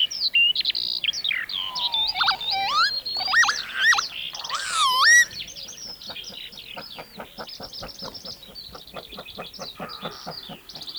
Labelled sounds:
Northern Lapwing (Vanellus vanellus)